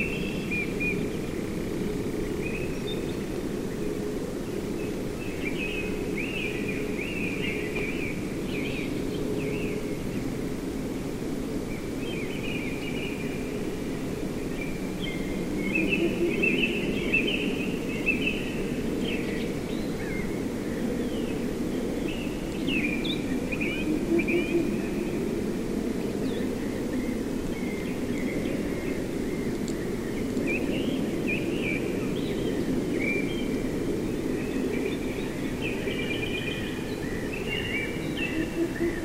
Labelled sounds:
Ural Owl (Strix uralensis)